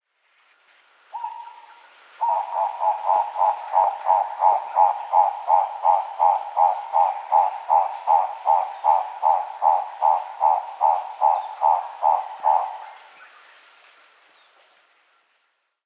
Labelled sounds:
Yellow-billed Turaco (Tauraco macrorhynchus)
- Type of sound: song
- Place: Gola Rainforest NP, Sierra Leone
- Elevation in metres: 280
- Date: 2023-02-02 11:13